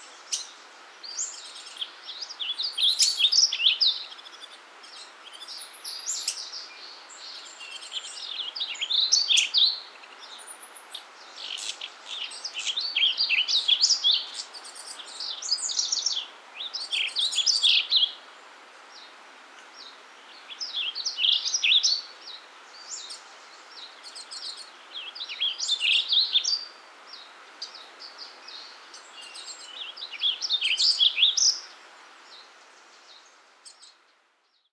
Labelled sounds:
Warbling Vireo (Vireo gilvus)
- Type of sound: song